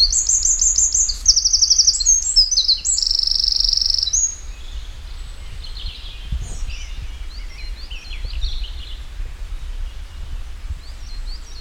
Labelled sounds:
Eurasian Wren (Troglodytes troglodytes)
- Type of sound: song